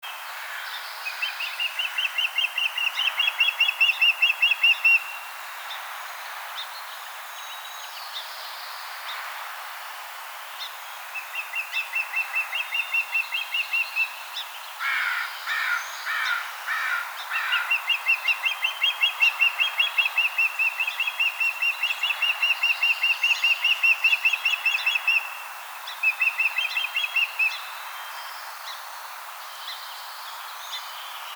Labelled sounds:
Western Osprey (Pandion haliaetus)
- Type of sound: call
- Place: Kelley Point Park, North Portland, Multnomah County, Oregon, United States
- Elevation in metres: 10
- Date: 2020-04-10 11:43